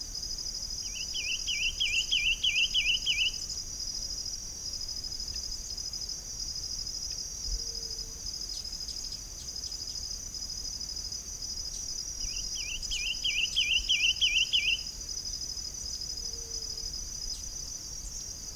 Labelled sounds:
Lemon-chested Greenlet (Hylophilus thoracicus)
- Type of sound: song
- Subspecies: thoracicus
- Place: Macaé, Rio de Janeiro, Brazil
- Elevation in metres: 40
- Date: 2012-12-01 07:00